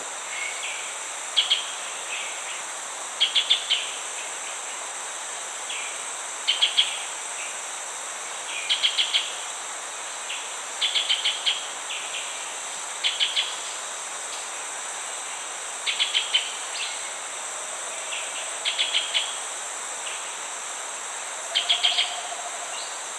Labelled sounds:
Long-billed Spiderhunter (Arachnothera robusta)
- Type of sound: call
- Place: Campground, Poring Hot Springs, Malaysia
- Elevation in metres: 500
- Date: 1982-11-22 12:00
- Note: One in canopy of tall fruiting tree, at forest edge above the hotsprings